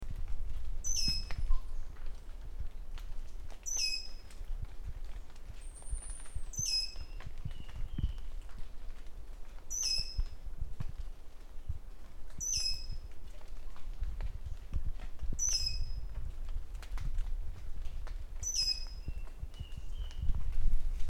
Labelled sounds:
Cundinamarca Antpitta (Grallaria kaestneri)
- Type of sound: call
- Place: Monterredondo, Cundinamarca, Colombia
- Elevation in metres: 2100
- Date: 2008-02-22 10:55
- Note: Probably in response to playback, bird not seen